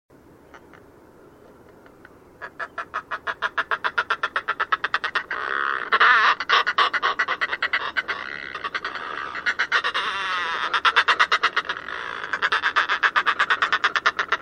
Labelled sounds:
Northern Fulmar (Fulmarus glacialis)
- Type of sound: call
- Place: Heimaey, Vestmannaeyjar, Iceland
- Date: 2011-06-02 06:05
- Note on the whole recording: Calls from breeding birds